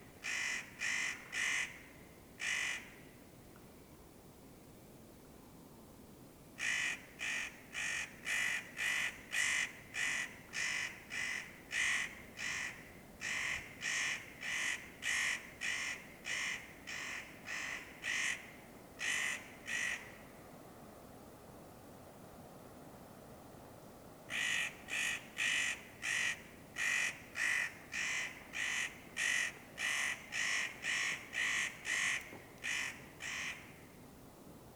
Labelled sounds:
Spotted Nutcracker (Nucifraga caryocatactes)
- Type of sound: call